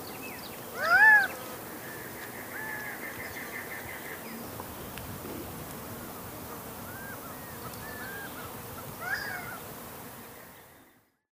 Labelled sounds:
Gambel's Quail (Callipepla gambelii)